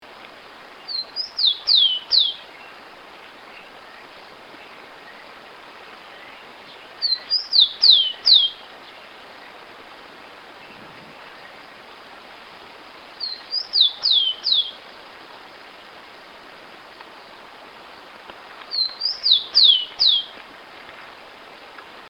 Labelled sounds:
Rufous-collared Sparrow (Zonotrichia capensis)
- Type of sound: song
- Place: Macuco Farm - Sta Rita de Ouro Preto MG, Brazil
- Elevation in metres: 973
- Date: 2007-05-12 9:56